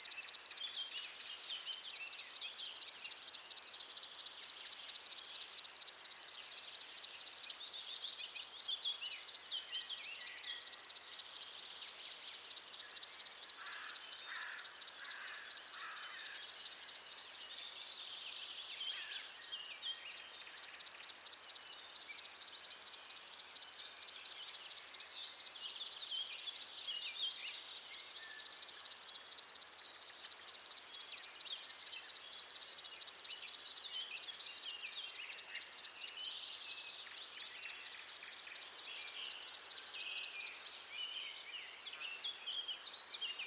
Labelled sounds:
River Warbler (Locustella fluviatilis)
- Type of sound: song